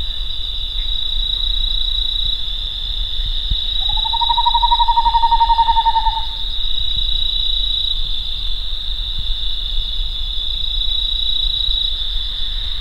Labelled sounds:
'Santa Marta' Screech-Owl (Megascops sp)
- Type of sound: Song